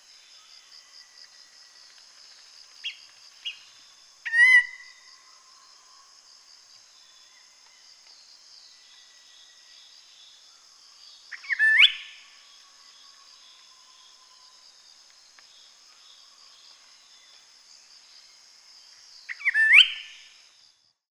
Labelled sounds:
Dark-throated Oriole (Oriolus xanthonotus)
- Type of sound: call